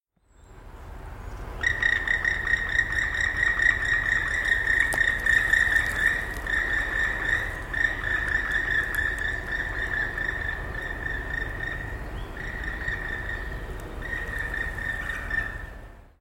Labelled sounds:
Black Woodpecker (Dryocopus martius)
- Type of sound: flight call
- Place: Berlin, Berlin, Germany
- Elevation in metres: 70
- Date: 2011-05-20 00:00